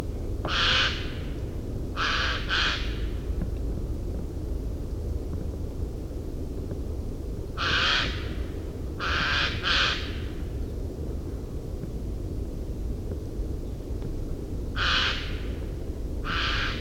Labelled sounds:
Eurasian Jay (Garrulus glandarius)
- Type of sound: call, imitation
- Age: adult
- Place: Gemeinde Baumgarten (near Baumgarten), Mattersburg District, Burgenland, Austria
- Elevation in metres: 300
- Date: 2023-12-17 11:00
- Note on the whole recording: parabola, high pass 250 Hz -6dB